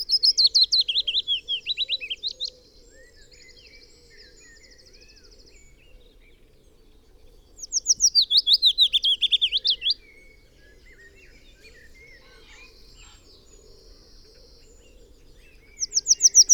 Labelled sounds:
Willow Warbler (Phylloscopus trochilus)
- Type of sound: song
- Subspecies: trochilus
- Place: Ryedale District (near West Lutton), North Yorkshire, England, United Kingdom
- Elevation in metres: 100
- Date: 2018-05-07 06:05